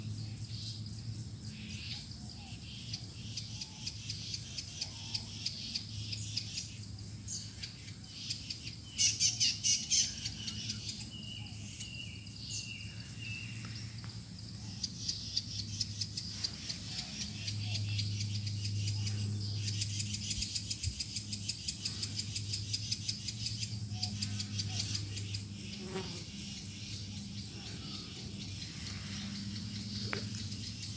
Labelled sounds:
Bar-breasted Honeyeater (Ramsayornis fasciatus)
- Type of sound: call
- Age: adult
- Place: Muirhead, City of Darwin, Northern Territory, Australia
- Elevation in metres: 20
- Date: 2021-12-08 07:43
- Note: call made while present in a small mixed-species flock that may have been mobbing something (not detected/seen by recordist); birds were also foraging at the same time; possibly a mobbing call